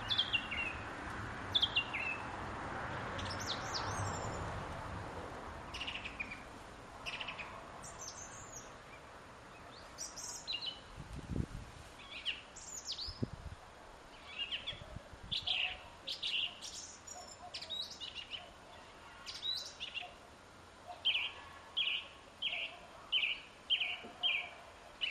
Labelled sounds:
Song Thrush (Turdus philomelos)
- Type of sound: song